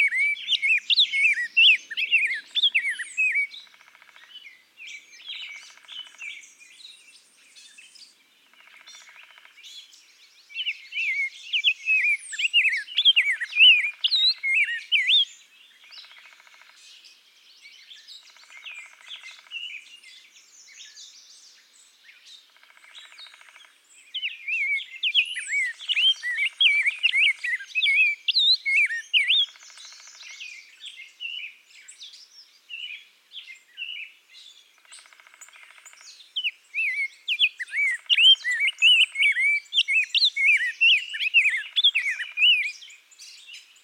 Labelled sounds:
Rose-breasted Grosbeak (Pheucticus ludovicianus)
- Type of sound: song